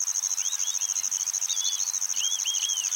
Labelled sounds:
White-faced Whistling Duck (Dendrocygna viduata)
- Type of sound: song
- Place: Brazil Laguna, Santa Catarina, Brazil
- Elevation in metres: 0
- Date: 2011-11-24 18:00